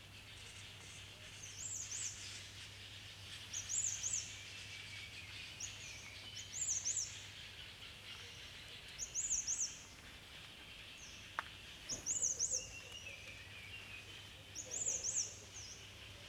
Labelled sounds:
Grey-chinned Minivet (Pericrocotus solaris)
- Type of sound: call